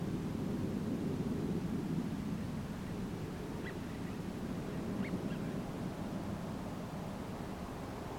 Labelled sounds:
Eurasian Wigeon (Mareca penelope)
- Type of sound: nocturnal flight call
- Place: Great Britain (near Wallington), Greater London, England, United Kingdom
- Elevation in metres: 80
- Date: 2020-03-31 22:00
- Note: Recorded at night using Tascam DR-05x recorder and a Depusheng Shotgun Microphone during spring migration